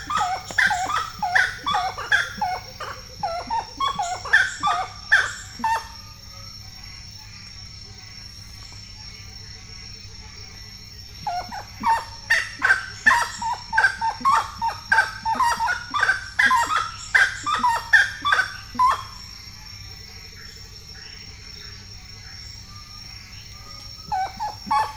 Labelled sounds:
Grey-cowled Wood Rail (Aramides cajaneus)
- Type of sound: song